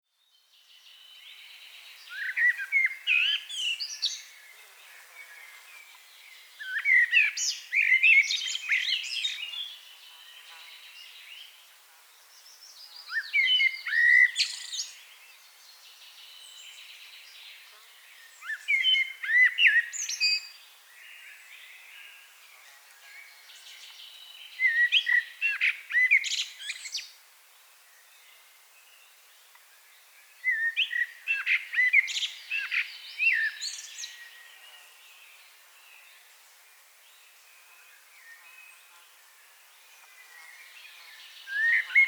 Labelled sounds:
Common Blackbird (Turdus merula)
- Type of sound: song
- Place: Naturpark Stromberg-Heuchelberg, Baden-Württemberg, Germany
- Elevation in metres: 420
- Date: 2014-05-31
- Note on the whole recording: Early evening in deciduous forest